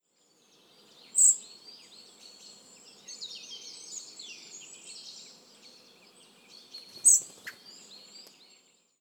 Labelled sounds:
Common Blackbird (Turdus merula)
- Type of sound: call
- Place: Bois des Fanges, Saint-Louis-et-Parahou, Aude, Occitanie, France
- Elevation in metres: 950
- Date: 2020-06-28 08:05
- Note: Stereo recording. Mics and recorder left unattended for 22 hours